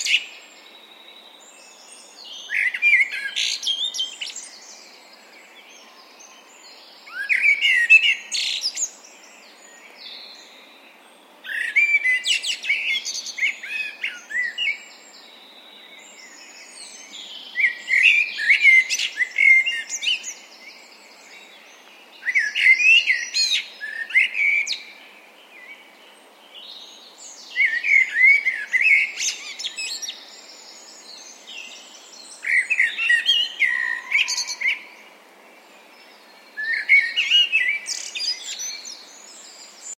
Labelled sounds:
Common Blackbird (Turdus merula)
- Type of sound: song